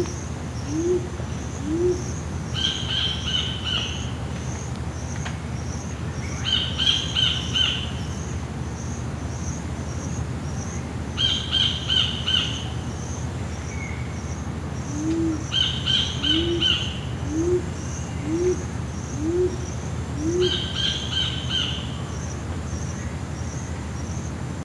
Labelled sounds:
Melanesian Kingfisher (Todiramphus tristrami)
- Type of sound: song